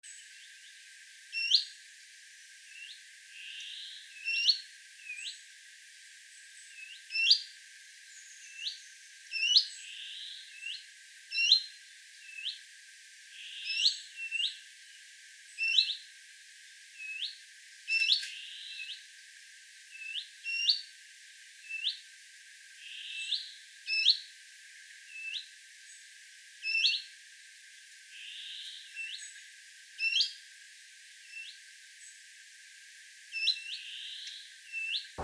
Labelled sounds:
Willow Warbler (Phylloscopus trochilus)
- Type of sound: call
- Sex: female, male
- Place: Cheboksary, gorod Cheboksary, Chuvashia, Russian Federation
- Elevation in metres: 160
- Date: 2016-06-25 11:00